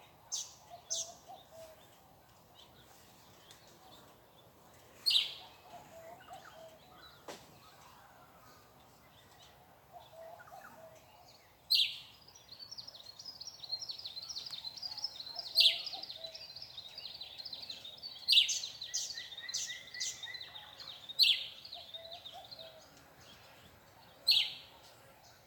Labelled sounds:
White-gaped Honeyeater (Stomiopera unicolor)
- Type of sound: call